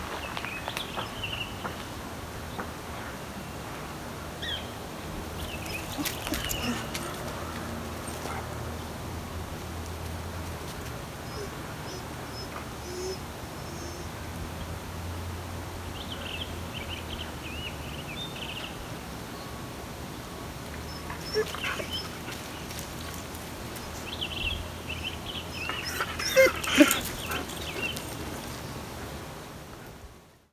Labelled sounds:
Townsend's Solitaire (Myadestes townsendi)
- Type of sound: subsong
- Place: Lyons Cemetary, Boulder Cty, Colorado, United States
- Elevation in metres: 1700
- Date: 2021-10-14 10:01
- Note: One of two birds singing from the top of a Ponderosa Pine